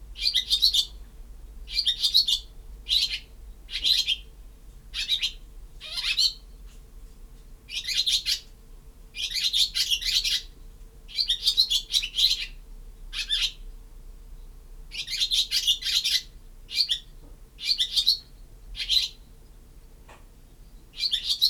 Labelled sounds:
Barn Swallow (Hirundo rustica)
- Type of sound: call